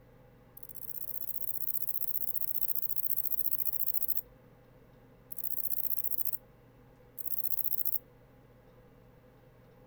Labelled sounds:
Bicolorana bicolor
- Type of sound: calling song
- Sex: male
- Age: adult
- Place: Lyulin Mt., Vladaya gorge, E of Kurlezh settlement, Bulgaria
- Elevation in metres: 800
- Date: 2009-07-20 18:50
- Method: studio recording